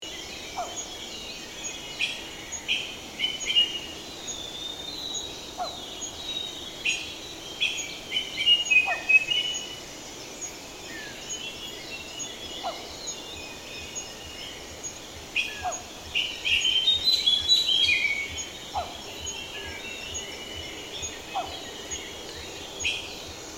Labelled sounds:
Visayan Bulbul (Hypsipetes guimarasensis)
- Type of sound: song
- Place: Negros; Mt. Canlaon, Philippines
- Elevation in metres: 800
- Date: 2010-05-04